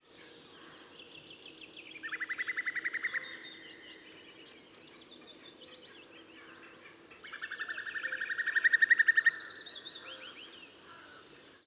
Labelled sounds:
Eurasian Whimbrel (Numenius phaeopus)
- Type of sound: call
- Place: Hangasjärvi, Kuusamo, Finland
- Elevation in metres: 260
- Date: 2008-06-05 04:44